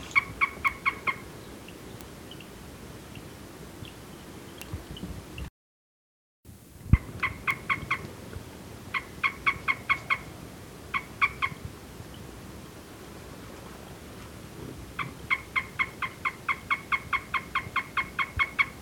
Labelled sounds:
Blackish Tapaculo (Scytalopus latrans)
- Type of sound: song